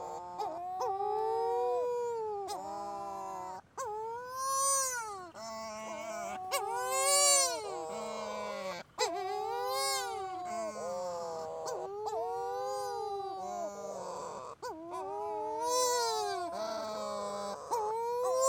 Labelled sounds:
Wedge-tailed Shearwater (Ardenna pacifica)
- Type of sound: call